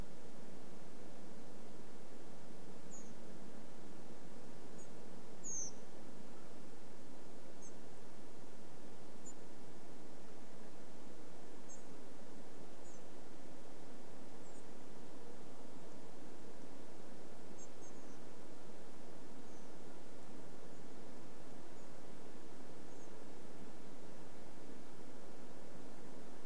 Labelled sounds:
European Robin (Erithacus rubecula)
- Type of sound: nocturnal flight call
- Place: Beaumont-lès-Valence, Drôme, Auvergne-Rhône-Alpes, France
- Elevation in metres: 150
- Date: 2020-03-17 23:57